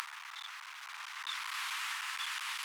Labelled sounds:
Baird's Sandpiper (Calidris bairdii)
- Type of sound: call
- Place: Sandy Hook, Monmouth Co., NJ, United States
- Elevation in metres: 0
- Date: 2021-09-17 07:30